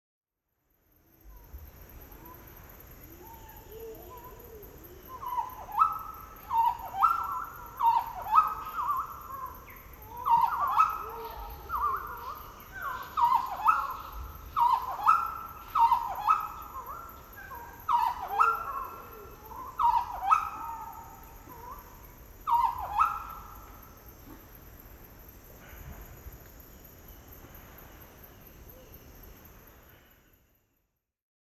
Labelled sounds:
New Guinea Friarbird (Philemon novaeguineae)
- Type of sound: song
- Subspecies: novaeguineae
- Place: near Marandan Weser, Batanta, Indonesia
- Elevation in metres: 30
- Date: 2019-08-23 15:30